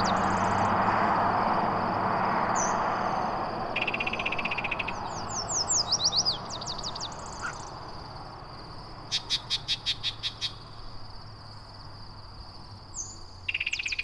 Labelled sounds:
Yellow-breasted Chat (Icteria virens)
- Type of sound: song